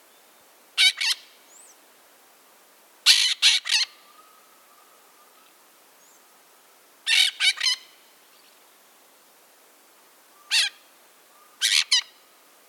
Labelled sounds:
Peach-fronted Parakeet (Eupsittula aurea)
- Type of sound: call